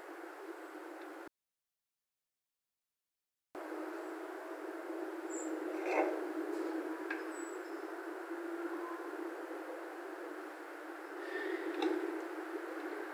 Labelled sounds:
Common Blackbird (Turdus merula)